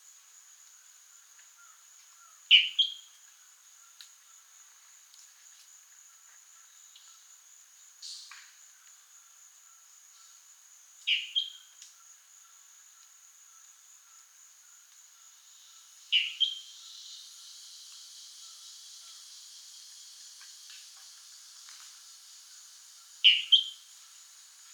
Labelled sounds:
Dwarf Tyrant-Manakin (Tyranneutes stolzmanni)
- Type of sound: song